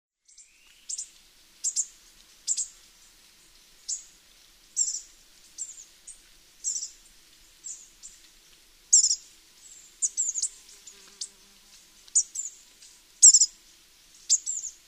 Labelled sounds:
American Bushtit (Psaltriparus minimus)
- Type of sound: call
- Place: Vega del Volcan, San Marcos, Guatemala
- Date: 2024-02-14 17:00